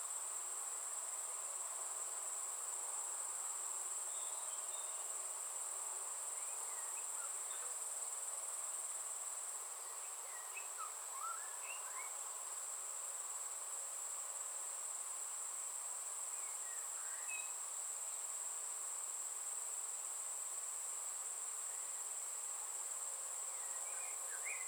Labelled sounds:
Common Blackbird (Turdus merula)